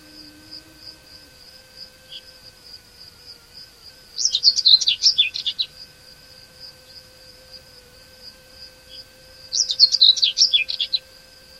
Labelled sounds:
Common Whitethroat (Curruca communis)
- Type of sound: song